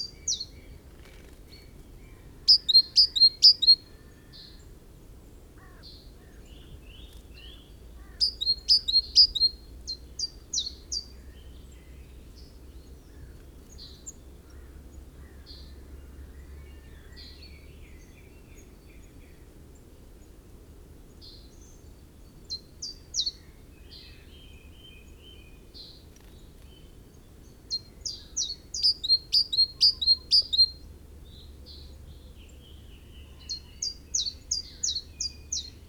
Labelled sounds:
Common Chiffchaff (Phylloscopus collybita)
- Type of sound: song